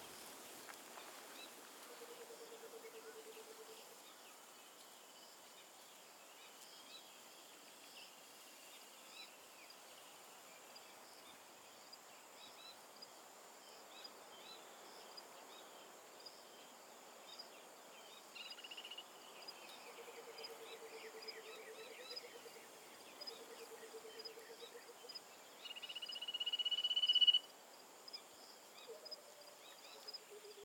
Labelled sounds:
Trilling Cisticola (Cisticola woosnami)
- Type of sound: song